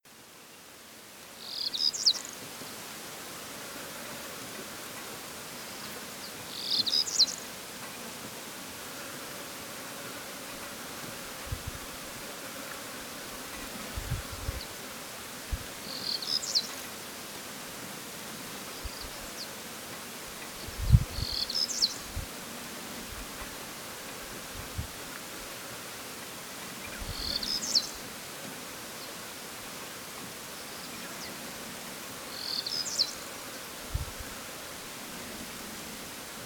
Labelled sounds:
Cinnamon-breasted Bunting (Emberiza tahapisi)
- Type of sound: call
- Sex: male
- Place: Cradock (near Mount Zebra National Park), Stormberg District, Eastern Cape, South Africa
- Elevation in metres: 1100
- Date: 2016-04-16 15:30
- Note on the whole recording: Calls given by a male from a rocky ridge in the late afternoon